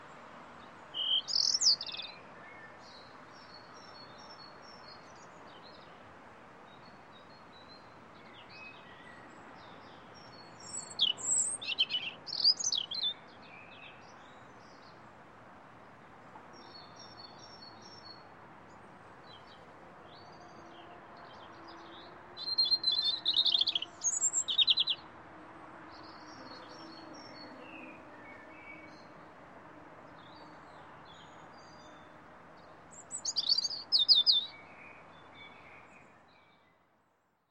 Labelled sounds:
European Robin (Erithacus rubecula)
- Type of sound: song
- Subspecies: rubecula
- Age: adult
- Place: Jardins des Hautes-Bruyères (near Villejuif), Val-de-Marne, Île-de-France, France
- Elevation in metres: 110
- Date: 2020-04-20 11:00